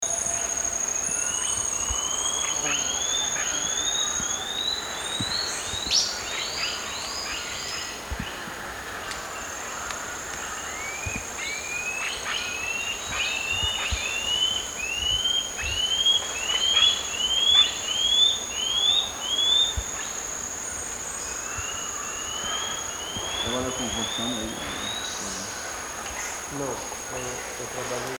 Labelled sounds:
Common Scale-backed Antbird (Willisornis poecilinotus)
- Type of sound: song
- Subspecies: poecilinotus
- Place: Amajari, State of Roraima, Brazil
- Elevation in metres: 130
- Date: 2019-01-25 07:30